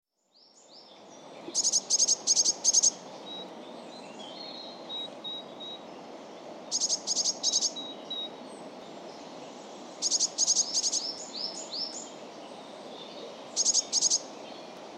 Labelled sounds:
Eurasian Blue Tit (Cyanistes caeruleus)
- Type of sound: song
- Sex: male
- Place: Sisalde, Ames, A Coruña, Galicia, Spain
- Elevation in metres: 30
- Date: 2022-03-14 19:00
- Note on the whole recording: two different songs